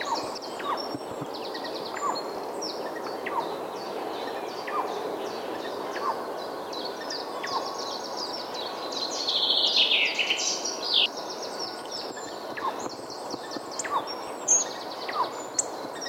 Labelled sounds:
Eurasian Jay (Garrulus glandarius)